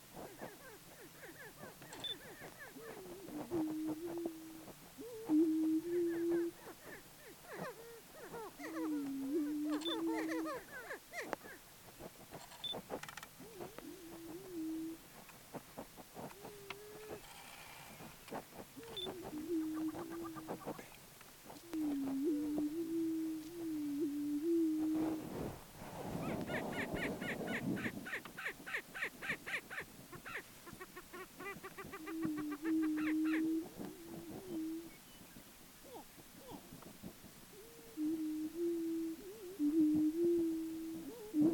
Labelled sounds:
Greater Prairie Chicken (Tympanuchus cupido)
- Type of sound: Lek